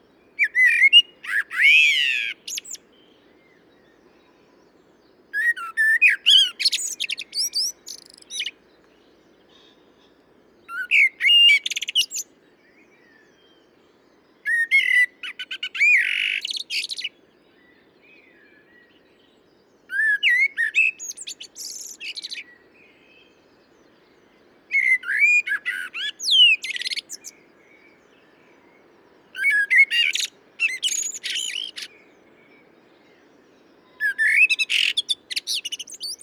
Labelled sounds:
Common Blackbird (Turdus merula)
- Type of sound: song